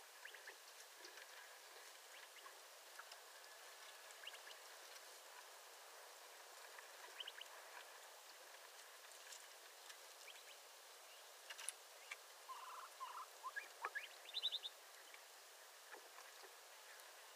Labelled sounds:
Curve-billed Thrasher (Toxostoma curvirostre)